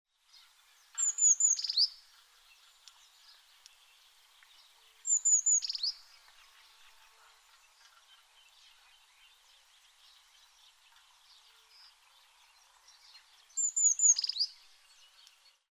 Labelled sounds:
Azure Tit (Cyanistes cyanus)
- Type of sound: song
- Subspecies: cyanus
- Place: Volyns'ka oblast, Ukraine
- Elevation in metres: 170
- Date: 2019-04-27 06:00